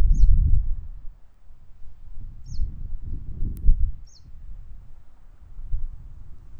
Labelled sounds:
Greenish Warbler (Phylloscopus trochiloides)
- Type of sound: call
- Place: zeebrugge - voorhaven, Belgium
- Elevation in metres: 10
- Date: 2023-10-28 10:29